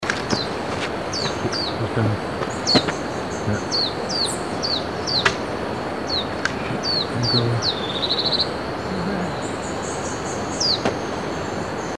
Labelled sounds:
Foothill Elaenia (Myiopagis olallai)
- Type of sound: song
- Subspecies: olallai
- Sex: male
- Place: Napo: km 35 Narupa-Loreto road, Ecuador
- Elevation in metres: 1080
- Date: 1996-12-17